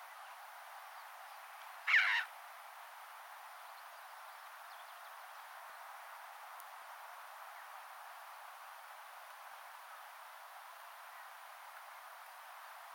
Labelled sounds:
Red-billed Chough (Pyrrhocorax pyrrhocorax)
- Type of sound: call
- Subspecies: pyrrhocorax
- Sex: female, male
- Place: Camaret-sur-Mer, Finistère, Bretagne, France
- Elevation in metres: 20
- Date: 2016-04-18 10:30
- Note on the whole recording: Couple crying not far to the nest (should have begin to lay). The male start, then the female with a more "high-pitched" cry